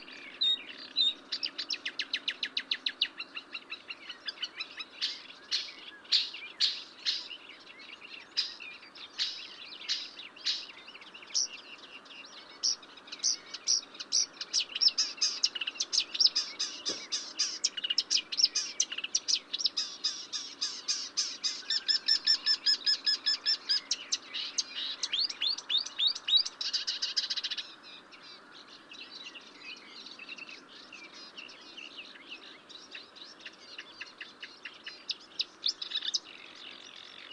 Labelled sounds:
Marsh Warbler (Acrocephalus palustris)
- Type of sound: song